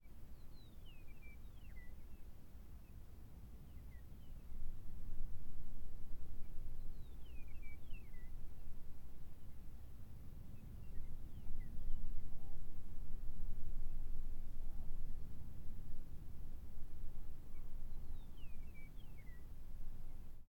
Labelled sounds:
Eastern Meadowlark (Sturnella magna)
- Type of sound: song
- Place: Texas (near Fort Davis), Jeff Davis County, Texas, United States
- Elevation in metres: 1500
- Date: 2017-03-14 08:00
- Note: Anyone know what songbird this is? Recorded near Davis Mountain State part near Fort Davis, TX. Thanks